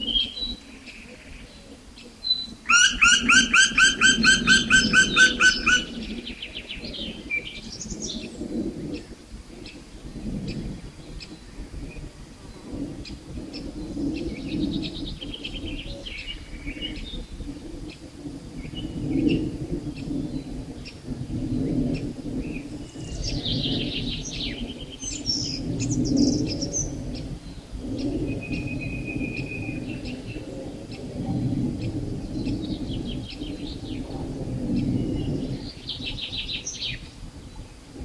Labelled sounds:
Black Woodpecker (Dryocopus martius)
- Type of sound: song